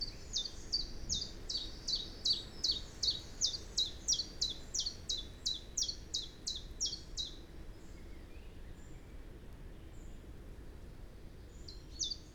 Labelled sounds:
Common Chiffchaff (Phylloscopus collybita)
- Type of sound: song
- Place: Ryedale District (near West Heslerton), North Yorkshire, England, United Kingdom
- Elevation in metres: 170
- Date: 2016-05-09 07:33